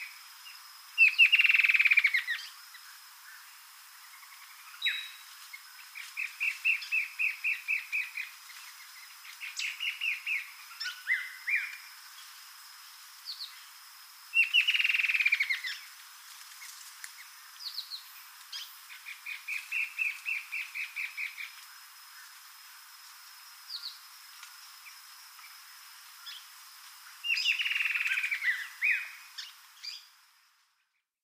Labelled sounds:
Rufous-margined Antwren (Herpsilochmus rufimarginatus)
- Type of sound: song
- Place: Reserva Ecológica de Guapi Açu (REGUA), RJ, Brazil
- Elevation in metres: 30
- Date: 2015-09-06 11:30